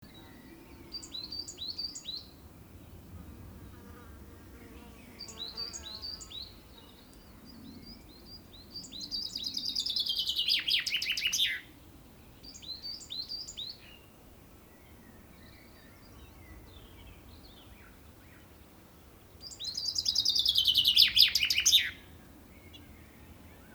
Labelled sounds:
Common Chaffinch (Fringilla coelebs)
- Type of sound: song
- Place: Treschenu-Creyers, Drome, Rhone-Alpes, France
- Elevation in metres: 1600
- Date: 2013-06-04 06:00
- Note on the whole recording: micro nu